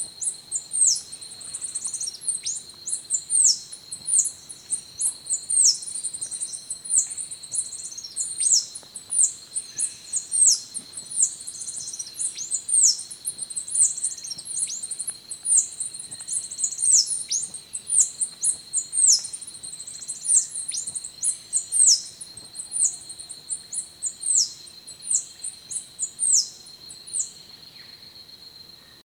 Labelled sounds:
Sierra Nevada Brushfinch (Arremon basilicus)
- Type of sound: song